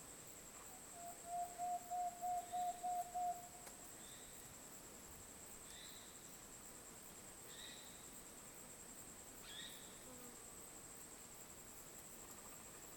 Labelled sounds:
Thrush-like Antpitta (Myrmothera campanisona)
- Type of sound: song